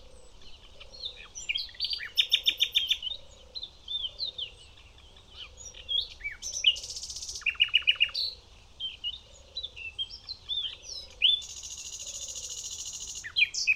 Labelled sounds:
Common Nightingale (Luscinia megarhynchos)
- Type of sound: song